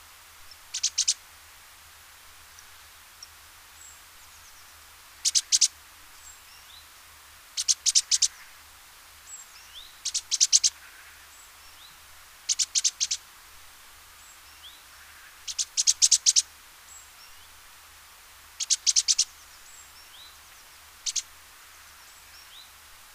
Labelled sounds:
Great Tit (Parus major)